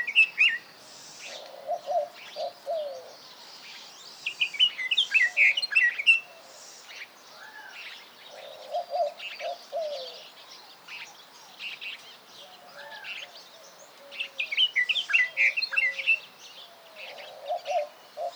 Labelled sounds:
Scott's Oriole (Icterus parisorum)
- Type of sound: song